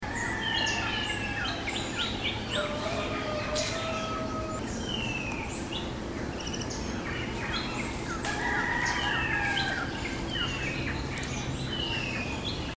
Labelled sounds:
Veracruz Wren (Campylorhynchus rufinucha)
- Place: Comala, Comala, Colima, Mexico
- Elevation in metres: 650
- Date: 2022-03-21 09:00